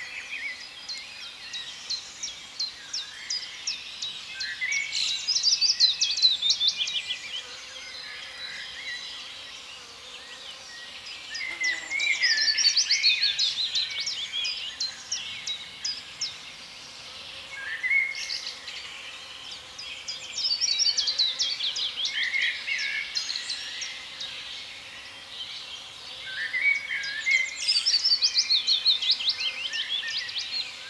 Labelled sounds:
Willow Warbler (Phylloscopus trochilus)